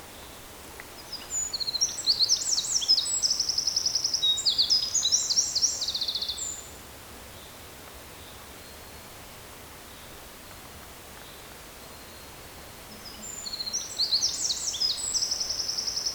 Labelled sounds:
Eurasian Wren (Troglodytes troglodytes)
- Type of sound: song
- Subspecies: troglodytes
- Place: L'vivs'ka city council (near Vynnyky), Lviv Oblast, Ukraine
- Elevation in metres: 360
- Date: 2017-06-21 13:00